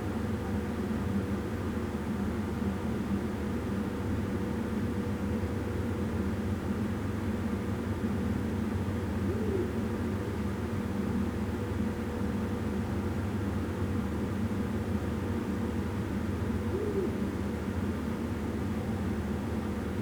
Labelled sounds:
Eurasian Eagle-Owl (Bubo bubo)
- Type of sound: song